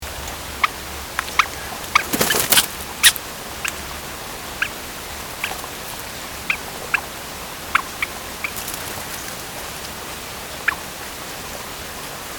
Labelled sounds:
Siberian Jay (Perisoreus infaustus)
- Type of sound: call
- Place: Hudiksvall County, Gavleborg County, Sweden
- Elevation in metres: 340
- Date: 2021-10-31 11:30
- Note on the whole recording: Contact call between 4 birds, begging call, wing flutter